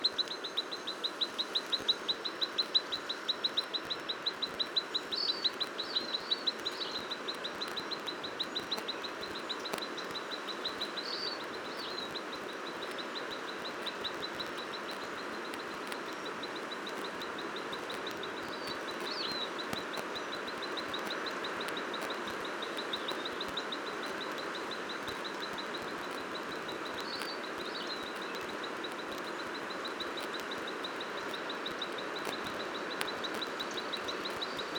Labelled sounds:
Collared Bush Robin (Tarsiger johnstoniae)
- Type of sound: call
- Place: Guanwu, Taiwan
- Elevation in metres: 2400
- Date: 2020-06-11 08:00